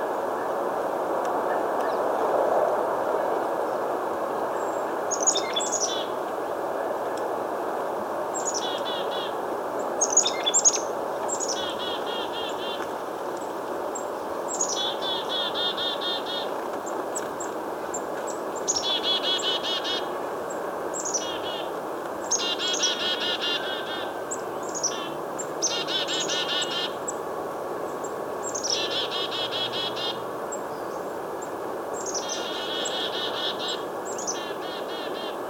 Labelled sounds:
Black-capped Chickadee (Poecile atricapillus)
- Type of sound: call